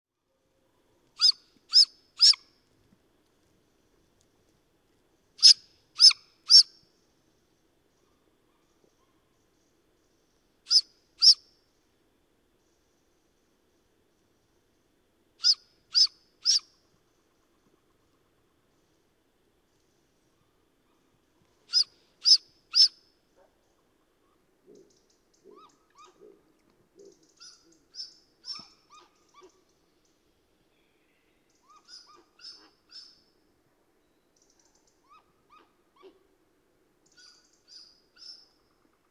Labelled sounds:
Great Grey Owl (Strix nebulosa)
- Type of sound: alarm call, begging call
- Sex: female
- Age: juvenile
- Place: Västra Götalands län, Sweden
- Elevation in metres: 90
- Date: 2017-06-21 22:41
- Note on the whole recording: Juvenil begging and female alarm